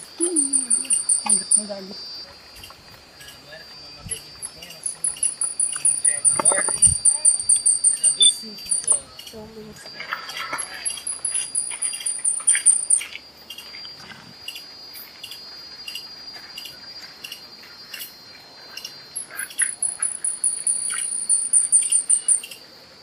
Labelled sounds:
Gilded Sapphire (Hylocharis chrysura)
- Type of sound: song
- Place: Jardim, Mato Grosso do Sul, Brazil
- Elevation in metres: 320
- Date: 2019-03-03 14:42